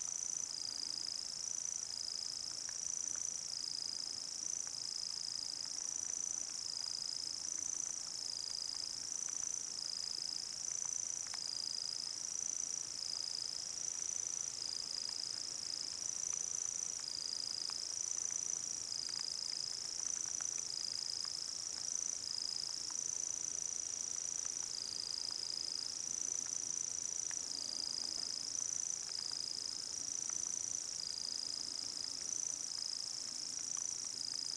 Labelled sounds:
Common Grasshopper Warbler (Locustella naevia)
- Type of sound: song